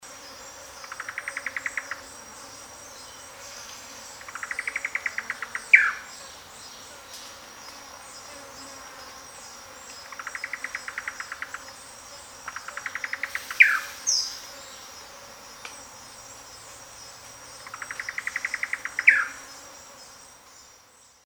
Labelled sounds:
Blue-backed Manakin (Chiroxiphia pareola)
- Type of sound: call, song
- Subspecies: pareola
- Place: Estação Ecológica de Murici, Alagoas, Brazil
- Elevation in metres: 550
- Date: 2001-11-12 09:01
- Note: Humid forest. A single bird. This is Call A in our DVD-ROM 'Birds of Brazil'